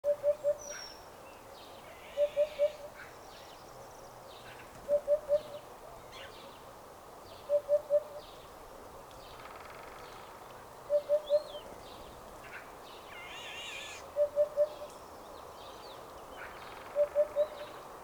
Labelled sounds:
Eurasian Golden Oriole (Oriolus oriolus)
- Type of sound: alarm call
- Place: Lerik, Ardabil Province, Azerbaijan
- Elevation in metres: 2200
- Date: 2019-04-08 06:00